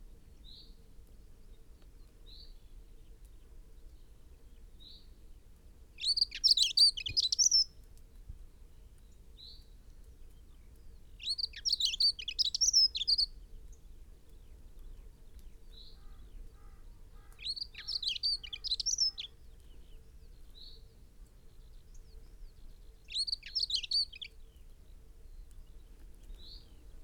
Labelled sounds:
Dunnock (Prunella modularis)
- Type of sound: call